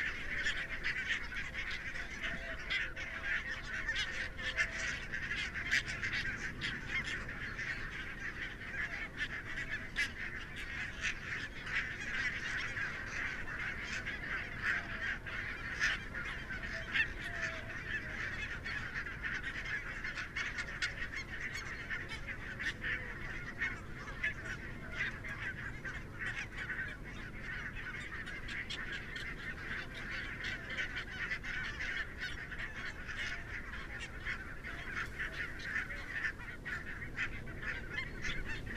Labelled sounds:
Barnacle Goose (Branta leucopsis)